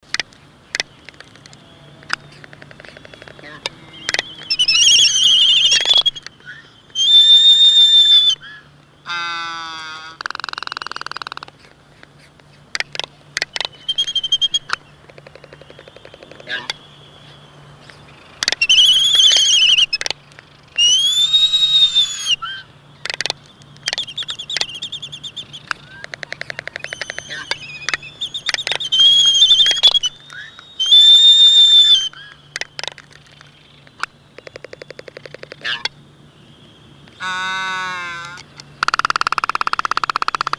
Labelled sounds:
Laysan Albatross (Phoebastria immutabilis)
- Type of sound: call, song
- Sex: female, male
- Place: Sand Island Midway Atoll, United States
- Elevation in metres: 10
- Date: 1997-12-22 15:50
- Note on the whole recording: Laysan albatross pair dancing